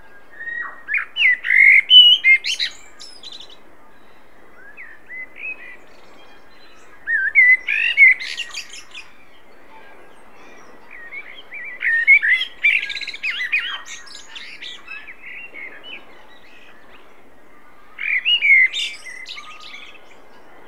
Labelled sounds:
Common Blackbird (Turdus merula)
- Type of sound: song